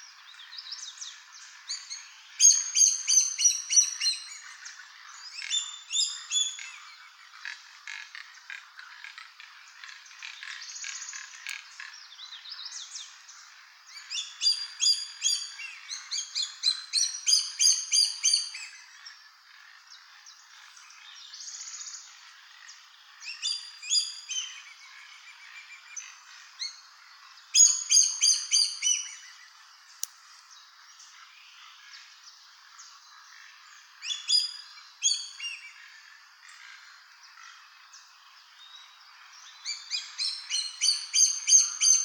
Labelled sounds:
Common Black Hawk (Buteogallus anthracinus)
- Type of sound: song